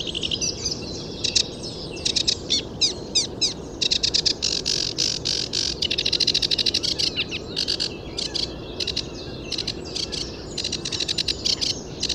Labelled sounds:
Sedge Warbler (Acrocephalus schoenobaenus)
- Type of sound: song